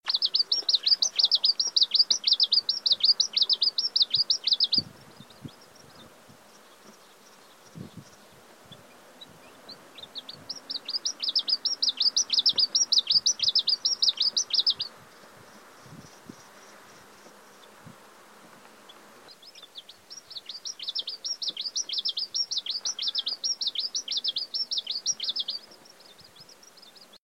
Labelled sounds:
Victorin's Warbler (Cryptillas victorini)
- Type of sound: song
- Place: Kareedouw, Western District, Eastern Cape, South Africa
- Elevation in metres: 300
- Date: 2016-01-16 11:00
- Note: Bird seen moving through thick fynbos on the slopes of a mountain on a windy day in summer